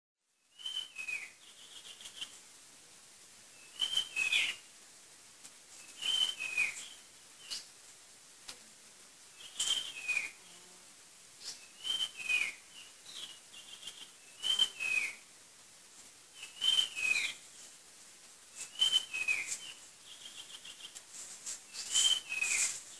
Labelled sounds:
Puff-throated Babbler (Pellorneum ruficeps)
- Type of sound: call
- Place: Neelikkal, Silent Valley National Park (near Padavayal), Palakkad, Kerala, India
- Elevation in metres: 950
- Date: 2014-02-07 07:30
- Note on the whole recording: The call was heard from 100 ft away and 15 ft tall